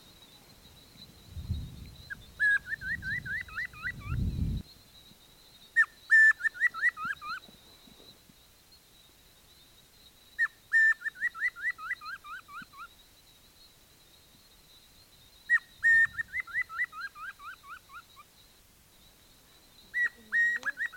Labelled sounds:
Tawny Antpitta (Grallaria quitensis)